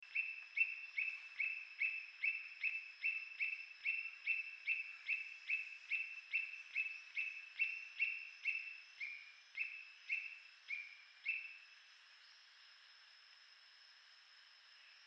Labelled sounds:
Squirrel Cuckoo (Piaya cayana)
- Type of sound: song
- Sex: male
- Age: adult
- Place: Refugio Volcanes, Samaipata, Florida, Santa Cruz Department, Bolivia
- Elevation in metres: 1000
- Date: 2021-11-24 09:49
- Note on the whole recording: not seen; singing from the forest canopy